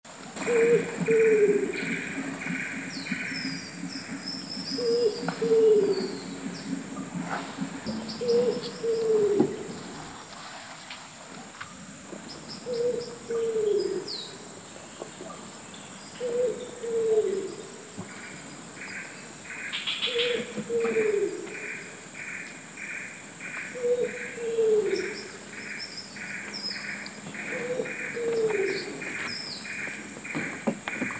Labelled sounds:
Bornean Ground Cuckoo (Carpococcyx radiceus)
- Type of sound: song
- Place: Kinabatangan District (near Kinabatangan), Bahagian Sandakan, Sabah, Malaysia
- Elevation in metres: 20
- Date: 2023-08-16 09:22